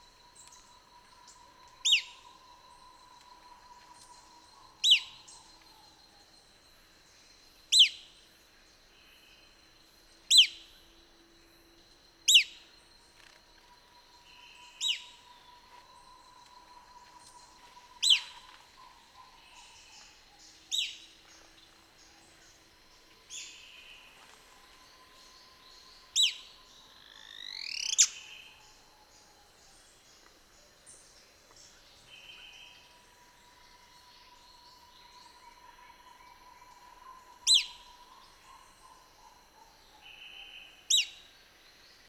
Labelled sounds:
Yellow-throated Spadebill (Platyrinchus flavigularis)